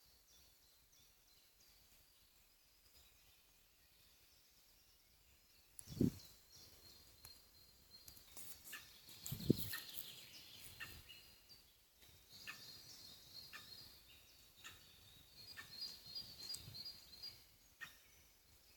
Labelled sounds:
White-backed Woodpecker (Dendrocopos leucotos)
- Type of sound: call